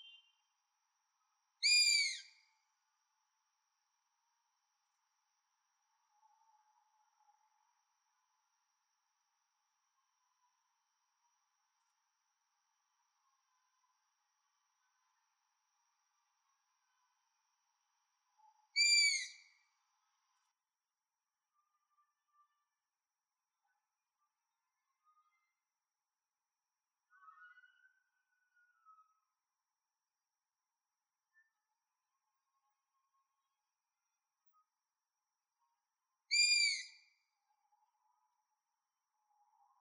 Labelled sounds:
Striped Owl (Asio clamator)
- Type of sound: call